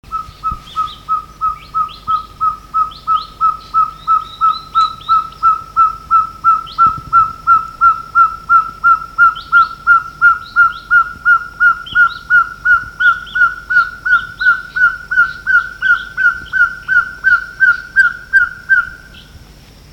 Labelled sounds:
Red-breasted Partridge (Arborophila hyperythra)
- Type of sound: song
- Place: Mount Kinabalu, Mempening Trail, Sabah, Borneo, Malaysia
- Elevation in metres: 1700
- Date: 1982-11-08 09:00